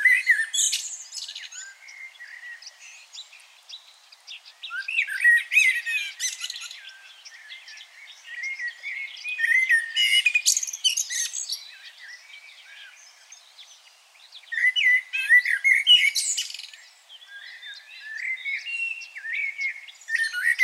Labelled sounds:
Common Blackbird (Turdus merula)
- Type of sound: song